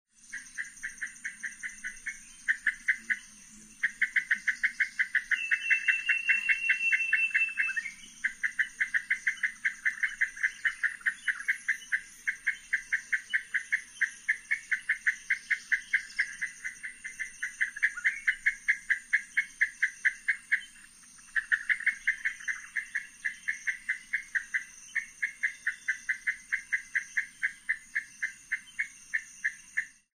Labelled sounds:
Little Greenbul (Eurillas virens)
- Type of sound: call
- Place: Atewa Range, Sagyimase, Ghana
- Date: 2022-03-11 08:30